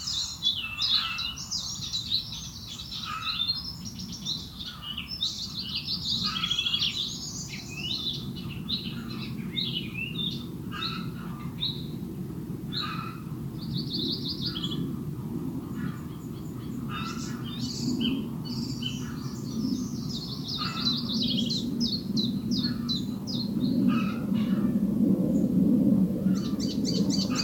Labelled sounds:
Icterine Warbler (Hippolais icterina)
- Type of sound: song